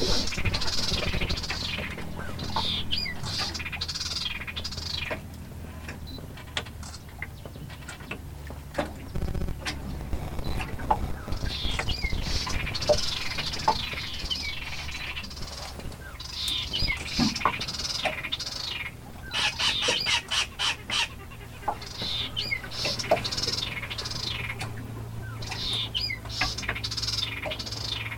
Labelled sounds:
Apolinar's Wren (Cistothorus apolinari)
- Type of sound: song